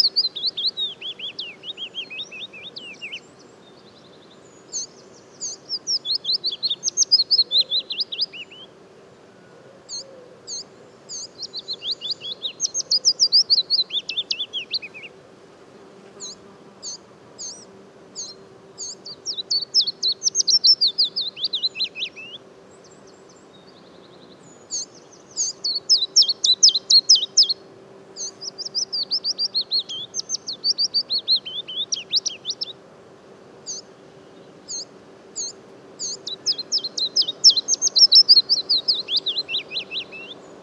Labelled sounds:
Willow Warbler (Phylloscopus trochilus)